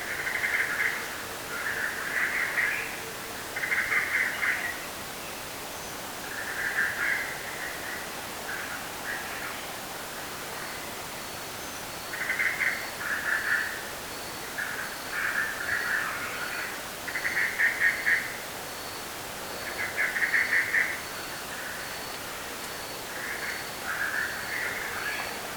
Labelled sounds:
Little Greenbul (Eurillas virens)
- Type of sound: song